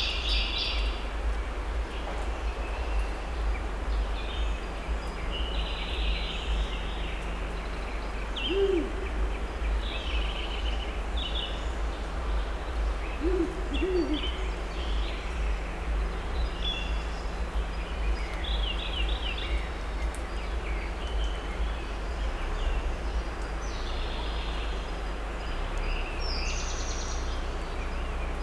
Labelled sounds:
Ural Owl (Strix uralensis)